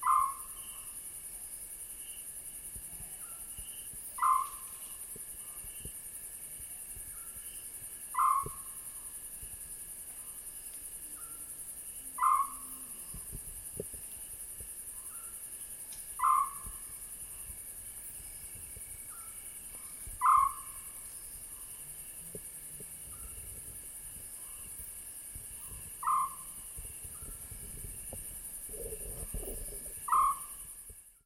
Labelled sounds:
African Scops Owl (Otus senegalensis)
- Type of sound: song